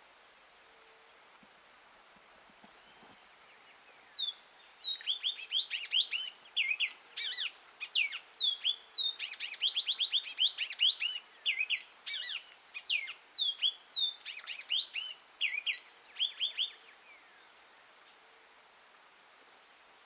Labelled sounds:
Great-billed Seed Finch (Sporophila maximiliani)
- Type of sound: song